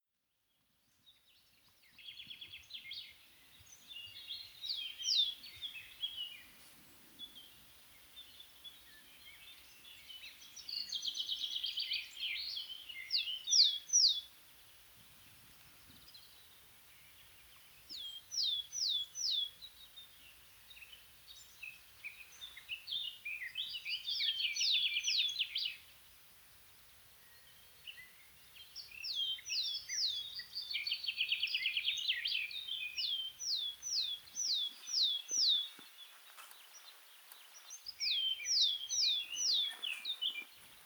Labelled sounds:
Willow Tit (Poecile montanus)
- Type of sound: song
- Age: adult
- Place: Gemeentebosch, Vierhouten, Netherlands
- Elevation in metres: 40
- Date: 2020-05-14 07:17